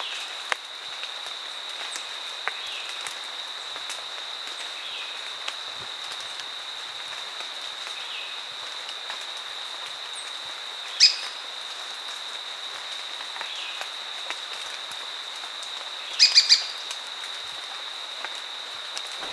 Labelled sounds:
White-throated Spadebill (Platyrinchus mystaceus)
- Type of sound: song